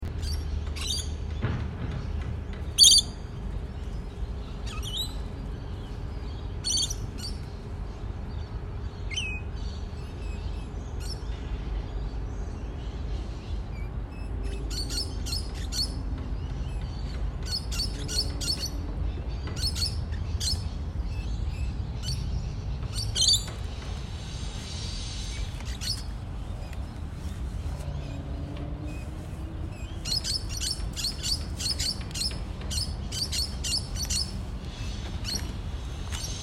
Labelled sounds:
Musk Lorikeet (Glossopsitta concinna)
- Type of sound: building work
- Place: Coburg North, Victoria, Australia
- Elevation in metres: 50
- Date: 2022-05-10 07:45
- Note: Several birds calling while feeding on a flowering eucalypt